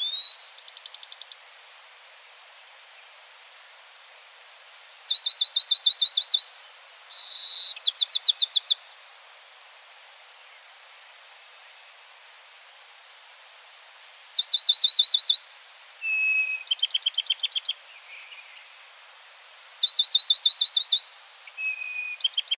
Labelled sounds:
Bachman's Sparrow (Peucaea aestivalis)
- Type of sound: song